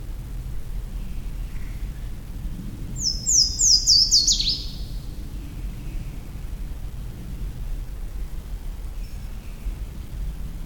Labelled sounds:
Louisiana Waterthrush (Parkesia motacilla)
- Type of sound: song
- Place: Michigan, Sharon Hollow, United States
- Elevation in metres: 250
- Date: 2008-04-22
- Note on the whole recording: Gray Treefrog (Hyla versicolor) in background